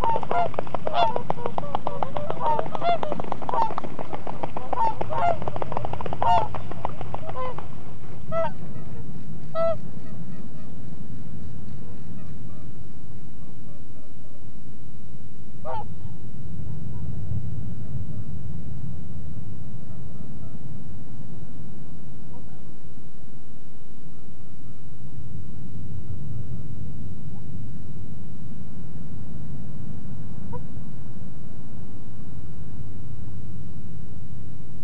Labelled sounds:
Whooper Swan (Cygnus cygnus)
- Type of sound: nocturnal flight call